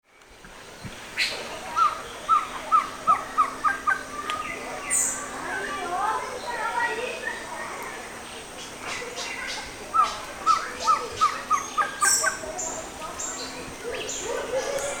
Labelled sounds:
Blackish-grey Antshrike (Thamnophilus nigrocinereus)
- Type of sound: song, song by a male
- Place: Saint-Georges, close to town, French Guiana
- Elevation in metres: 50
- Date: 2011-09-20